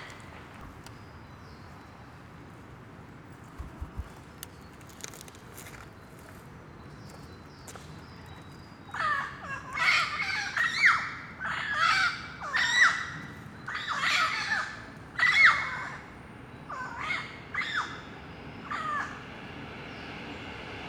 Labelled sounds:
Yellow-headed Amazon (Amazona oratrix)
- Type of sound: call